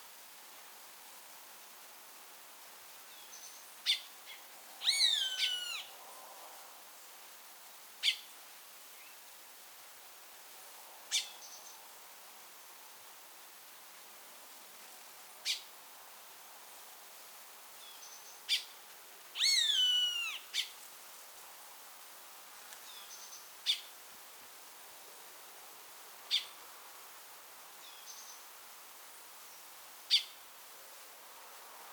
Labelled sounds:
Roadside Hawk (Rupornis magnirostris)
- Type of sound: song
- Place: Reserva Natural río Ñambí, Vereda el Barro, Altaquer, Barbacoas, Nariño., Colombia
- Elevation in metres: 1100
- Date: 2014-02-01 10:49
- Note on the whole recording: Distance: 25 m to mic. ID accurancy: 100%. Habitat: Low montane rain forest border. Code: NAMBI _1634. TASCAM DR 100 MKII with internal mic